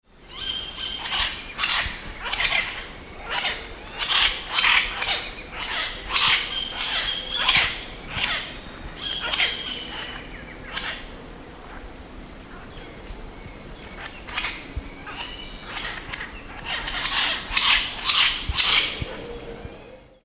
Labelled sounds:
Chestnut Woodpecker (Celeus elegans)
- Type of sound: call?
- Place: Allpahuayo-Mishana Reserve, Peru
- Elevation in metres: 120
- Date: 2011-07-31 8:28